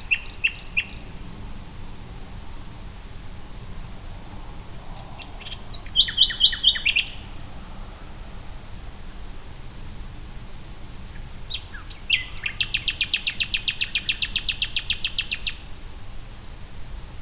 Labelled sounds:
Common Nightingale (Luscinia megarhynchos)
- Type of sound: song